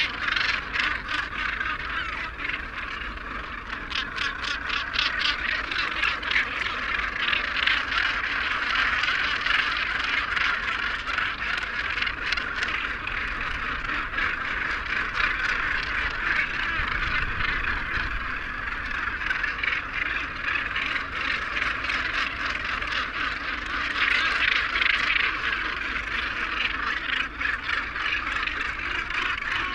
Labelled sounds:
Northern Gannet (Morus bassanus)